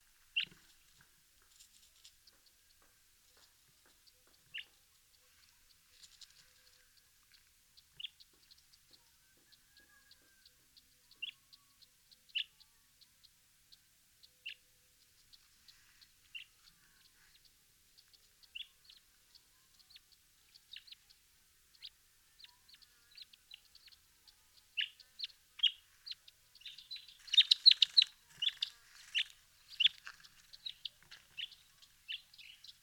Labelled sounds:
Grey Silky-flycatcher (Ptiliogonys cinereus)
- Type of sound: call, flight call
- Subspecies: cinereus
- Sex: female
- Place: San Augustin Etla, camino al bosque, Mexico
- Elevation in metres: 1900
- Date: 2020-03-24 07:00
- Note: Wildtronics mono amplified, Tascam DR05 Audacity normalized -10db y aufilter first call from a top of a branch and at the end calls during flight